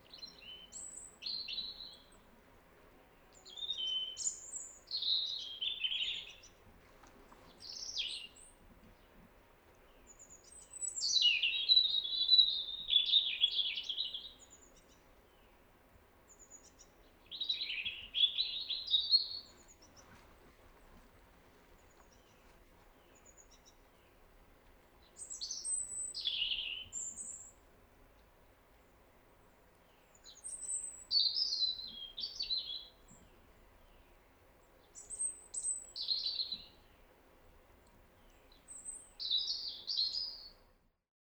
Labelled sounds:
European Robin (Erithacus rubecula)
- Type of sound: song